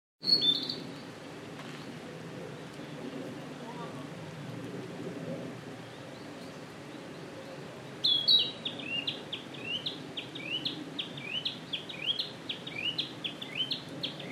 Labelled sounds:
Narcissus Flycatcher (Ficedula narcissina)
- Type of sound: song
- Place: Ukyō-ku, Kyōto-fu, Japan
- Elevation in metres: 340
- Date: 2015-05-29 14:30